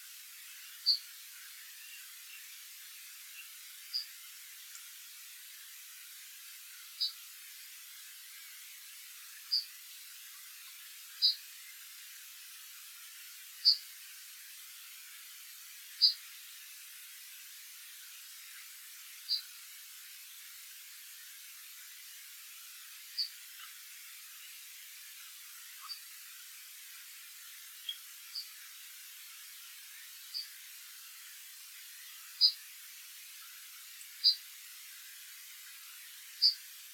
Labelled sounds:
Yellowhammer (Emberiza citrinella)
- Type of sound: call